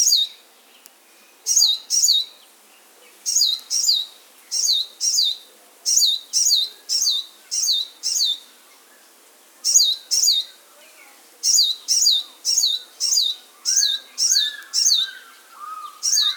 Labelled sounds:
Collared Sunbird (Hedydipna collaris)
- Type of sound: song